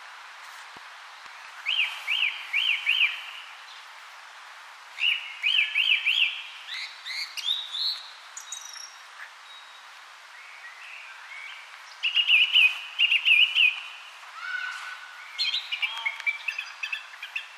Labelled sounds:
Song Thrush (Turdus philomelos)
- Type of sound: song